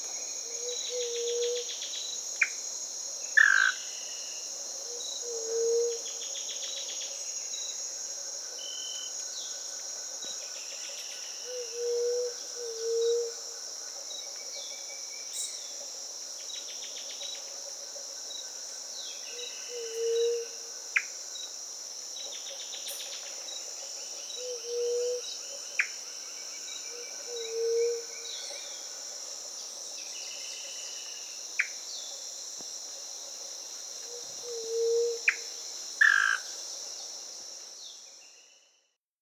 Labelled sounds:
Slaty-headed Tody-Flycatcher (Poecilotriccus sylvia)
- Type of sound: call